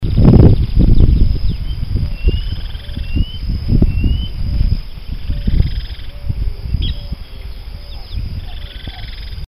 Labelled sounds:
White-bellied Seedeater (Sporophila leucoptera)
- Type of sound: song
- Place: Piracicaba, São Paulo, Brazil
- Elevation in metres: 460
- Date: 2013-02-25 08:30